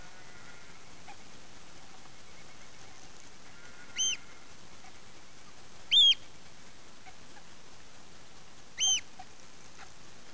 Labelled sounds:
Eurasian Oystercatcher (Haematopus ostralegus)
- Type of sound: call, song
- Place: Tacumshin Lake (East End), County Wexford, Ireland
- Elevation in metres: 0
- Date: 2024-04-28 03:00